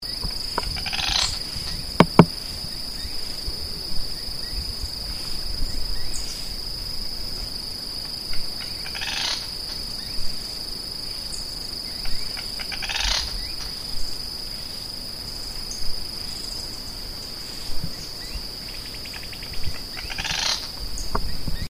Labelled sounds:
Slaty Elaenia (Elaenia strepera)
- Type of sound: song
- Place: A 2 km al W de El Monolito, límite del PN Calilegua, Jujuy, Argentina
- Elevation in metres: 1800
- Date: 2013-01-29 10:30